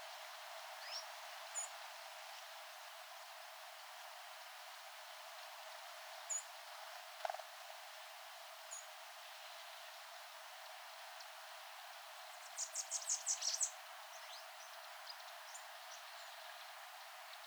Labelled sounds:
Bananaquit (Coereba flaveola)
- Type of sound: song